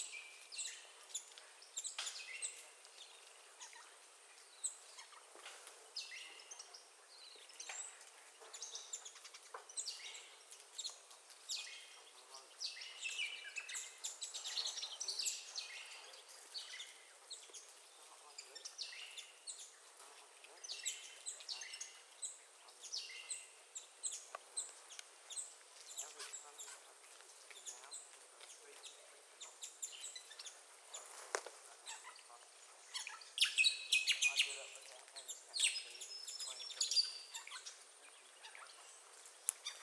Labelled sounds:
Strong-billed Honeyeater (Melithreptus validirostris)
- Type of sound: call